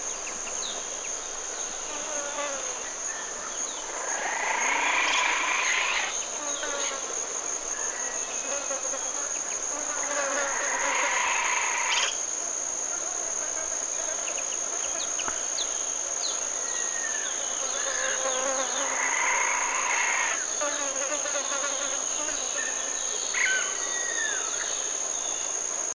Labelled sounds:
Woodford's Rail (Hypotaenidia woodfordi)
- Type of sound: call